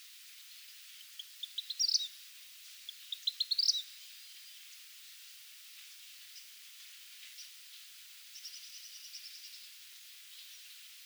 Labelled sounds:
Vermilion Flycatcher (Pyrocephalus obscurus)